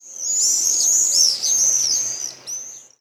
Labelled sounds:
Pallid Swift (Apus pallidus)
- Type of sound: flight call
- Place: Cordes-sur-Ciel, Tarn, Occitanie, France
- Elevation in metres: 280
- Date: 2018-05-08 07:50
- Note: Close to the nest (1 breeding pair in 2018)